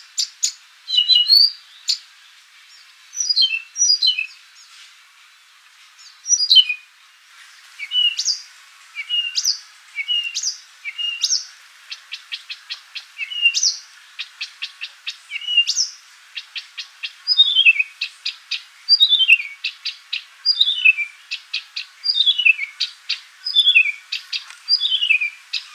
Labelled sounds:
Blyth's Reed Warbler (Acrocephalus dumetorum)
- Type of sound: song